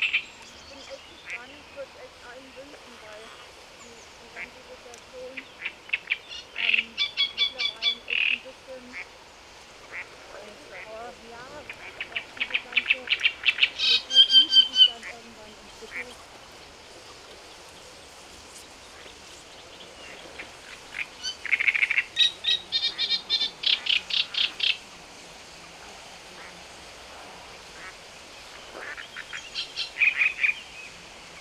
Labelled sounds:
Great Reed Warbler (Acrocephalus arundinaceus)
- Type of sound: song